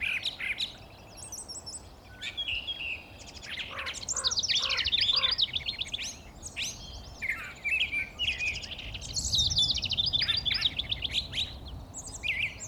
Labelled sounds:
Brown Thrasher (Toxostoma rufum)
- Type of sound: song